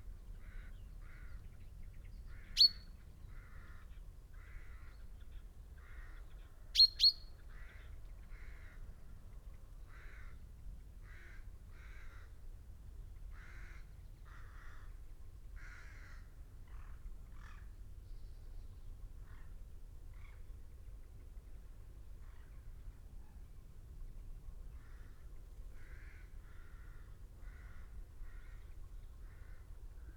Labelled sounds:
Common Chaffinch (Fringilla coelebs)
- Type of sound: call